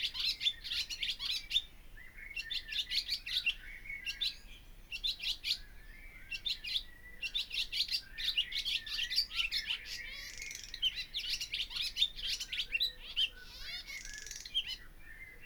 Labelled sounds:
Barn Swallow (Hirundo rustica)
- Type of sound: song